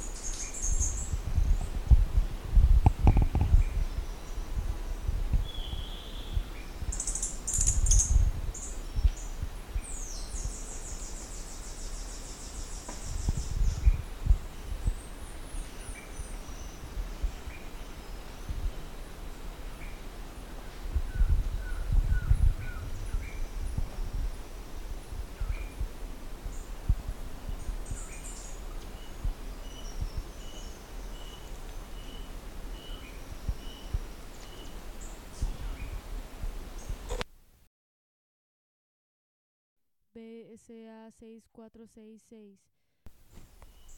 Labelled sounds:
Collared Trogon (Trogon collaris)